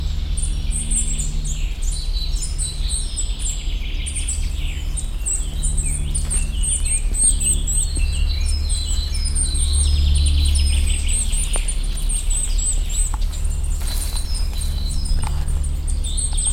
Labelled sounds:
Eurasian Nuthatch (Sitta europaea)
- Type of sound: call
- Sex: female, male
- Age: juvenile
- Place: Palangos miesto savivaldybė (near Palanga), Palangos miesto savivaldybė, Klaipėda County, Lithuania
- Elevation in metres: 10
- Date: 2014-06-04 14:37
- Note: Conifer woodland, planted; canopy at some 30-35 m. Undergrowth with other native plants not dense. Behind beach dunes. There was a family of 4 individuals, possibly 2-3 juveniles with 1-2 adults, the calls are very much like contact calls, they were moving along together keeping contact all the time